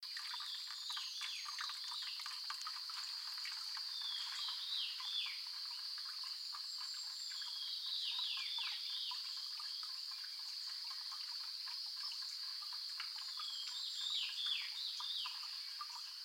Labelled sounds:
Palawan Striped Babbler (Zosterornis hypogrammicus)
- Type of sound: call
- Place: Narra, Palawan, Mount Victoria, Philippines
- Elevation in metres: 1345
- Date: 2016-05-13 05:30